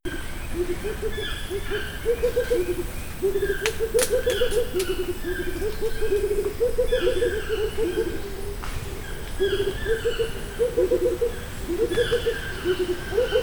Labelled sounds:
Rufous Motmot (Baryphthengus martii)
- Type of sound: song
- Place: Pipeline Road, Soberania National Park, Panama
- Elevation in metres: 70
- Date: 2017-04-10 09:01
- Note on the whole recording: Two pairs of Rufous Motmots, evidently in a territorial encounter, calling back and forth within about 6 m of one another. They were about 8 m directly above me